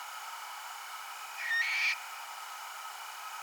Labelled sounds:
American Barn Owl (Tyto furcata)
- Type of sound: flight call, nocturnal flight call
- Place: Cuyahoga Falls, Summit County, Ohio, United States
- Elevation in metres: 320
- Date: 2020-08-01 03:30
- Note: Nocturnal flight call, the loudest one of three in a series of similar calls over a couple minutes. The calls before and after this were fainter, indicating that it was flying overhead. The microphone is an Oldbird 21c setup on our roof to record nocturnal flight calls